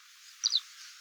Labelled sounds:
Eurasian Skylark (Alauda arvensis)
- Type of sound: flight call
- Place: Westbroek, De Bilt, Utrecht, Netherlands
- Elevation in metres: 0
- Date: 2017-10-13 12:38